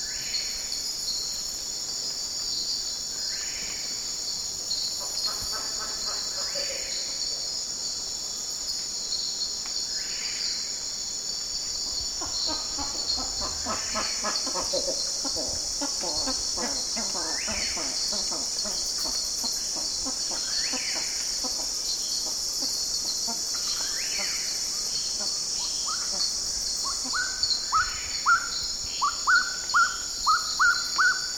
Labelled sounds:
Pauraque (Nyctidromus albicollis)